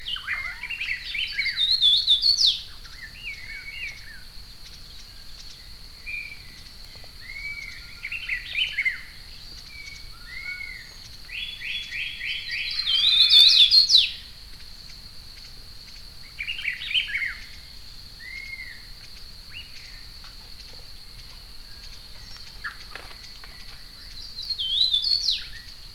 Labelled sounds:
Fan-tailed Warbler (Basileuterus lachrymosus)
- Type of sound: song
- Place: Canyon del Sumidero, Chiapas, Mexico
- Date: 2003-04-15 07:15
- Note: ID certainty 100%. (Archiv. tape 167 side A track 25 seq. A)